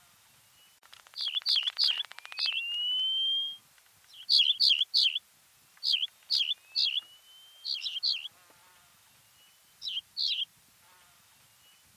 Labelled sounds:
Sickle-winged Chat (Emarginata sinuata)
- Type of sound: call
- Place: Cradock, Stormberg District, Eastern Cape, South Africa
- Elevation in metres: 1100
- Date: 2015-10-24 09:00
- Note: Bird seen calling from a flat rocky Karoo plain in the early morning. Eastern Clapper Lark's display call can be heard early in the clip